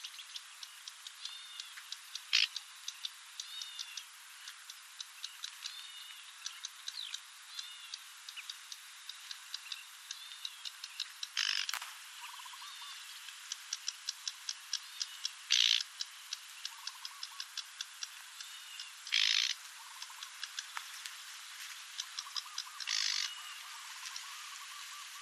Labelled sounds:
Manchurian Reed Warbler (Acrocephalus tangorum)
- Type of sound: call
- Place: Prolay, Kouk Thlok Kraom, Cambodia
- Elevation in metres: 20
- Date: 2015-03-04 08:00